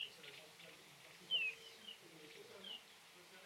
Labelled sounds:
Little Ringed Plover (Charadrius dubius)
- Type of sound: call
- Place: Saint-Cyr, Vienne, Poitou-Charentes, France
- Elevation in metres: 60
- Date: 2020-07-07 19:30